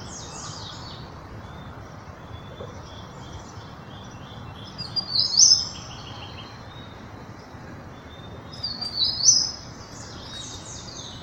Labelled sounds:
Isthmian Wren (Cantorchilus elutus)
- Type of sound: song